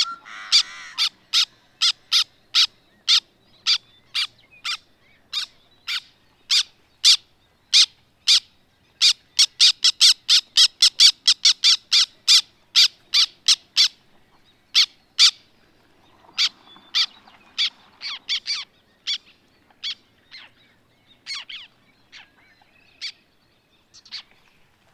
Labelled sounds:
Black Tern (Chlidonias niger)
- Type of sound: call